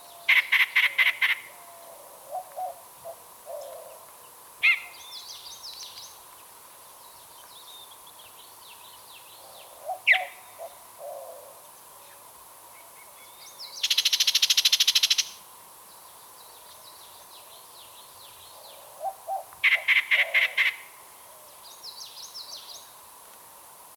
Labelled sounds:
Yellow-breasted Chat (Icteria virens)
- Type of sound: song